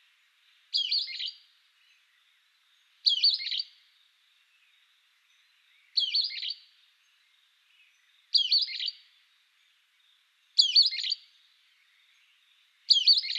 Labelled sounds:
Sulphur-bellied Flycatcher (Myiodynastes luteiventris)
- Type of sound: dawn song